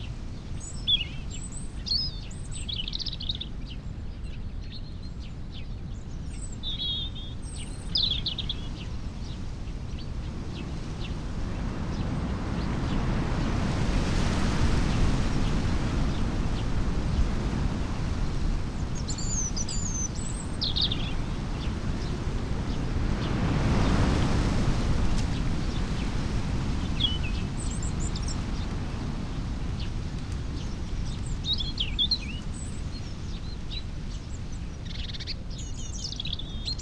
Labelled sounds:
Great Tit (Parus major)
- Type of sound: call